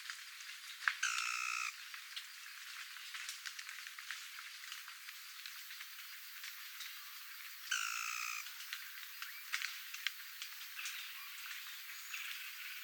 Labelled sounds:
Northern Bentbill (Oncostoma cinereigulare)
- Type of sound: song
- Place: Benito Juárez, Quintana Roo, Mexico
- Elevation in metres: 20
- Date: 2016-08-15 08:30